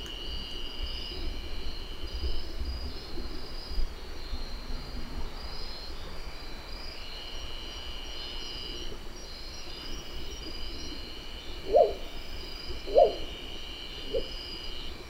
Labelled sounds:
Mottled Owl (Strix virgata)
- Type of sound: call